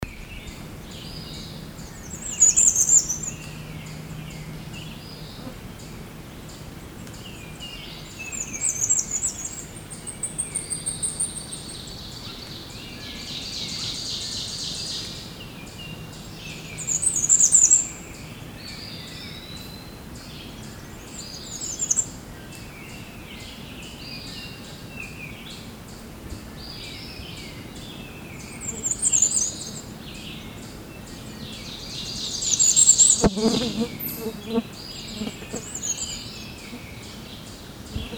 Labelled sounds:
Bay-breasted Warbler (Setophaga castanea)
- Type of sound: song
- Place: Trout Brook Valley Conservation Area, Easton, Fairfield County, Connecticut, United States
- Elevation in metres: 100
- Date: 2017-05-18 08:30
- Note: Migrant in top of oak in hardwood forest. Actively feeding and singing. Blackpoll Warbler in same tree sings once for nice comparison